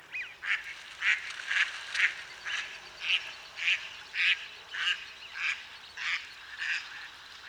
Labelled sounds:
Mexican Duck (Anas diazi)
- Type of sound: flight call
- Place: Mexico City, Federal District, laguna de San Gregorio Atpulco, Mexico
- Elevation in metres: 2200
- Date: 2022-01-17 07:30